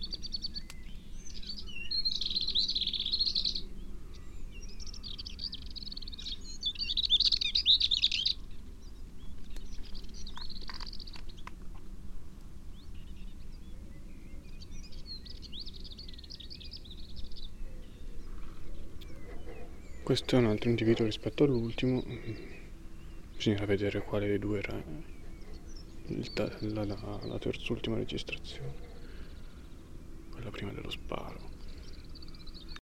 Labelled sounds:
Marmora's Warbler (Curruca sarda)